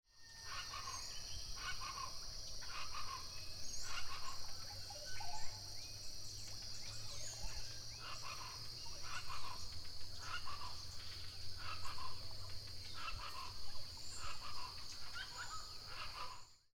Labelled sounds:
Plain Chachalaca (Ortalis vetula)
- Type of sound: call
- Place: EL JARAL, Santa Cruz de Yojoa, Cortés, Honduras
- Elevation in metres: 650
- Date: 2015-01-17 08:00